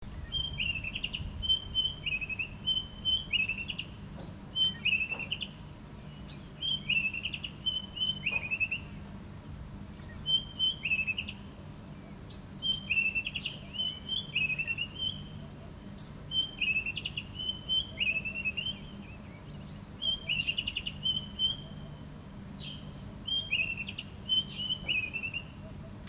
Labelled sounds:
White-browed Scrub Robin (Cercotrichas leucophrys)
- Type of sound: call, song
- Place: Kruger Park (near Kruger National Park), Mopani, Limpopo, South Africa
- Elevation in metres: 420
- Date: 2018-11-21 08:16